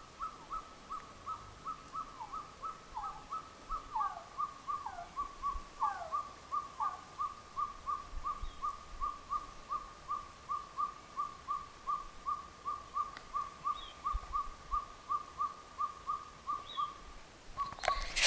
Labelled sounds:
Costa Rican Pygmy Owl (Glaucidium costaricanum)
- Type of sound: call